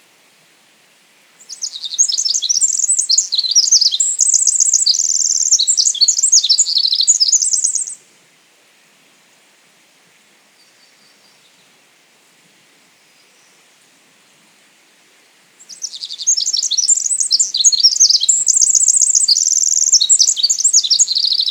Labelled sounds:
Pacific Wren (Troglodytes pacificus)
- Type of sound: song
- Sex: male
- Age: adult
- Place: Salmon Meadows Campground, Okanogan County, Washington, United States
- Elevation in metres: 1400
- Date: 2021-05-14 10:16
- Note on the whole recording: Bird near small stream in low brush